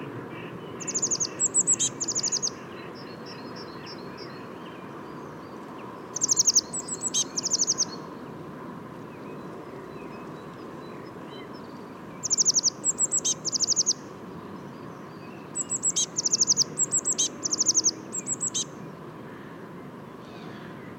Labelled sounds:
Eurasian Blue Tit (Cyanistes caeruleus)
- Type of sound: song